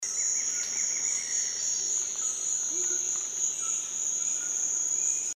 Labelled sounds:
Amazonian Barred Woodcreeper (Dendrocolaptes certhia)
- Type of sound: call, song
- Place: Almeirim/Pará, Brazil
- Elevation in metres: 80
- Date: 2011-08-01 06:00
- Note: Bituba - Selective Logging WP:original bg species included: Momotus momota,Attila spadiceus